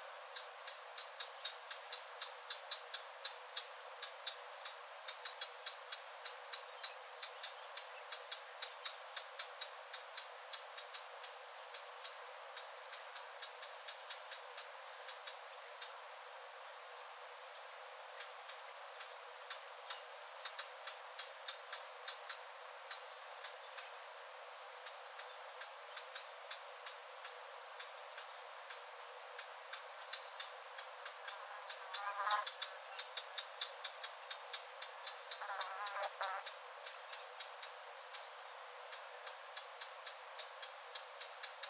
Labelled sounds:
Eurasian Blackcap (Sylvia atricapilla)
- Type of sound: alarm call